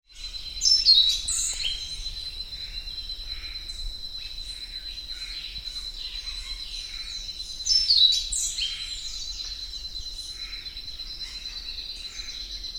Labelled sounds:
Orange-billed Nightingale-Thrush (Catharus aurantiirostris)
- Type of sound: song
- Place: Estación Biológica Las Cruces, San Vito de Coto Brus, Puntarenas, Costa Rica
- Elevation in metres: 1150
- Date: 2013-06-25 17:25